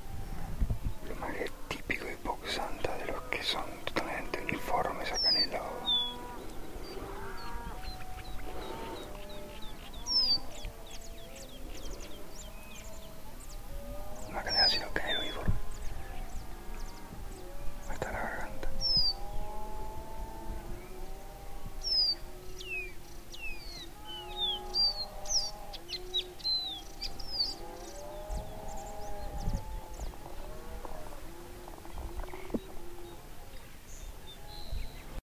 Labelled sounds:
Tawny-bellied Seedeater (Sporophila hypoxantha)
- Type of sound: song